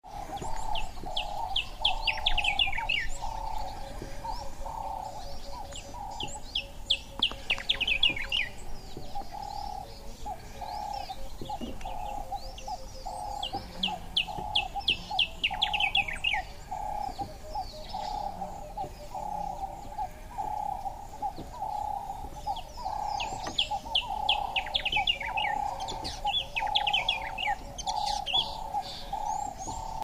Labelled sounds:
Moustached Grass Warbler (Melocichla mentalis)
- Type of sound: call
- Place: South Luangwa National Park Lodge, Zambia
- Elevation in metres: 510
- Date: 2007-04-13 08:30